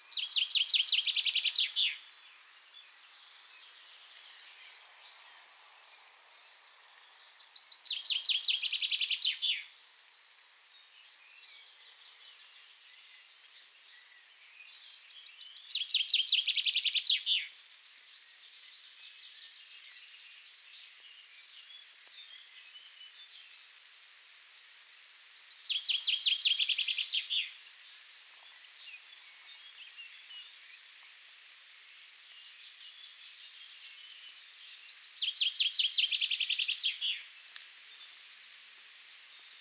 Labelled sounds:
Common Chaffinch (Fringilla coelebs)
- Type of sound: song